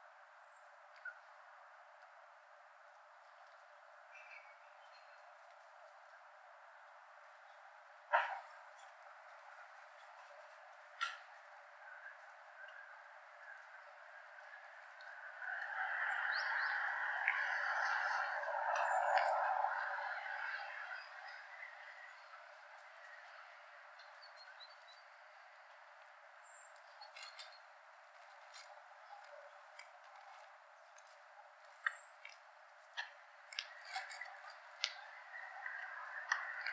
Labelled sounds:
Common Blackbird (Turdus merula)